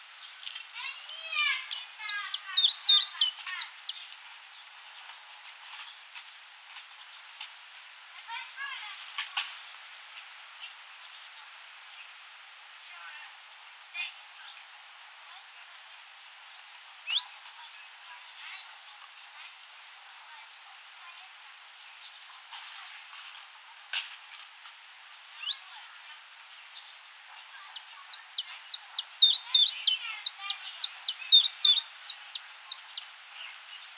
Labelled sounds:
Common Chiffchaff (Phylloscopus collybita)
- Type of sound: song
- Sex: male
- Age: adult
- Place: Bor, Borskiy Rayon, Nizhegorodskaya oblast', Russian Federation
- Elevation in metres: 70
- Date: 2020-05-05 16:21